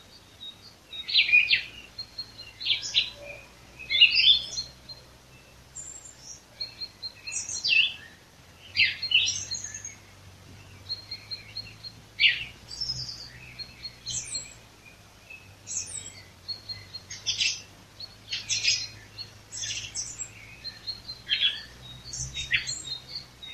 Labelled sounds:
Song Thrush (Turdus philomelos)